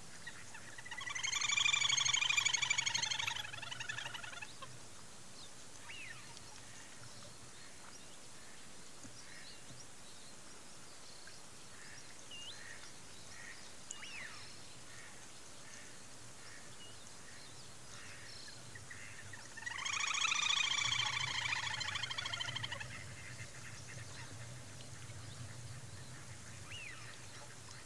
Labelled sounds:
Little Grebe (Tachybaptus ruficollis)
- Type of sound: song